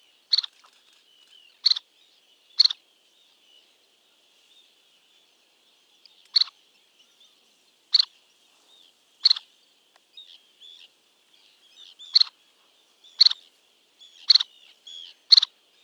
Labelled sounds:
Red-necked Phalarope (Phalaropus lobatus)
- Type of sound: call, flight call
- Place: Rif, Iceland
- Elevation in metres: 10
- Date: 2018-07-17 18:00